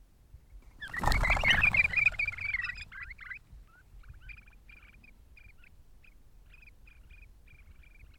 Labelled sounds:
White-bellied Seedsnipe (Attagis malouinus)
- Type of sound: alarm call, call, flight call
- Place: Primavera (near Agua Santa), Tierra del Fuego, Magallanes y la Antártica Chilena, Chile
- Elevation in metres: 40
- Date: 2023-06-02 15:30
- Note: "Flush call" Forms flocks in winter (North and Central Tierra del Fuego)